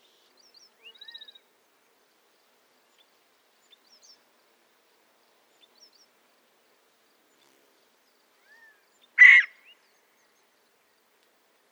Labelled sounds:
Scaled Quail (Callipepla squamata)